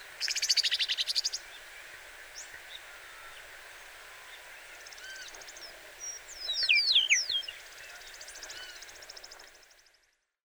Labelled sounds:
Eastern Meadowlark (Sturnella magna)